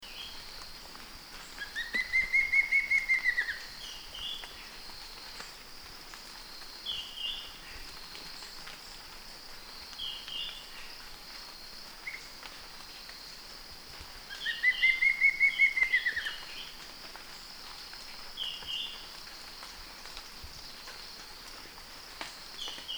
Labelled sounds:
Spot-breasted Antvireo (Dysithamnus stictothorax)
- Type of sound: song
- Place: Juquitiba, Juquitiba, São Paulo- Caramirangas dirty road, Brazil
- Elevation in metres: 650
- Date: 2021-03-31 06:30